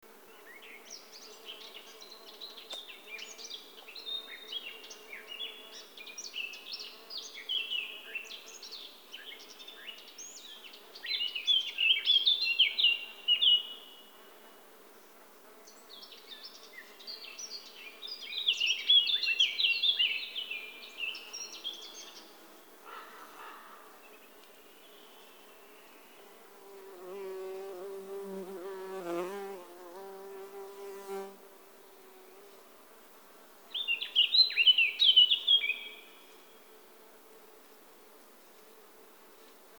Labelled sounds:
Eurasian Blackcap (Sylvia atricapilla)
- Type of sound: song
- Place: Beaumont-du-Ventoux, Vaucluse, Provence-Alpes-Côte d'Azur, France
- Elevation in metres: 1100
- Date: 1993-07-13 09:00